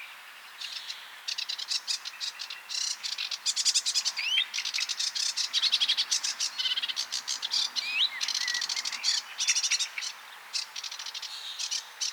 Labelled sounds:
Sedge Warbler (Acrocephalus schoenobaenus)
- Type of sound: song